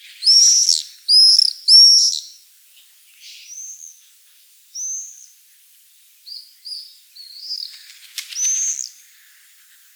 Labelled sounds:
Common Swift (Apus apus)
- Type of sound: flight call
- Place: Hyères, Var, Provence-Alpes-Côte d'Azur, France
- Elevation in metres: 60
- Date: 2017-06-21 07:00